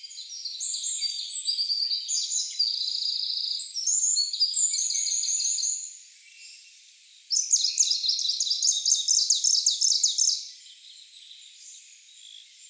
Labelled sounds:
Greenish Warbler (Phylloscopus trochiloides)
- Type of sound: song